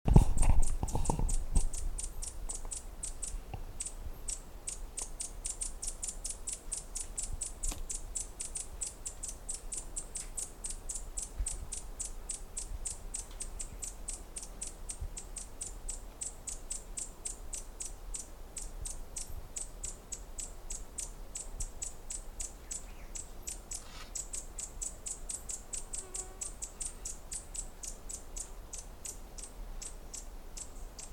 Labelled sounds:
Speckled Hummingbird (Adelomyia melanogenys)
- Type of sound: call
- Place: PNN Alto Guanentá, Reserva Cachalú, Colombia
- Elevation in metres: 1980
- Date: 2001-06-21